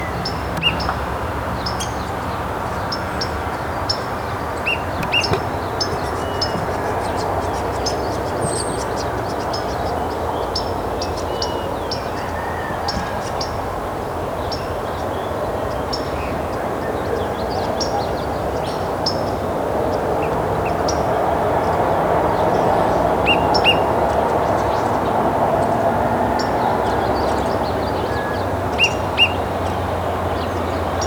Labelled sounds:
Greater Pewee (Contopus pertinax)
- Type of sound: call
- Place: Parque Estatal Cerro Punhuato, Mexico
- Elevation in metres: 2200
- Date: 2012-05-13 10:00
- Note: Subtropical Dry Shrubland. A bird calling near its nest (whistle like calls)